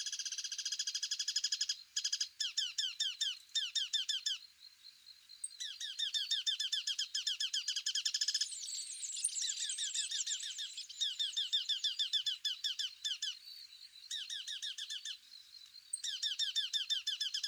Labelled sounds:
Rufous-crowned Sparrow (Aimophila ruficeps)
- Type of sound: alarm call